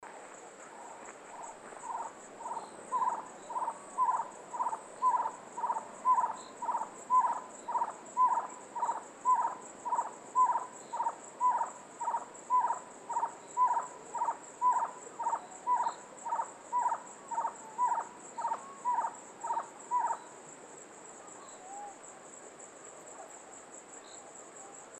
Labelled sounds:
African Barred Owlet (Glaucidium capense)
- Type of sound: song
- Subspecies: scheffleri
- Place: Arabuko-Sokoke Forest, Kenya
- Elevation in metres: 60
- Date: 2018-12-04 18:39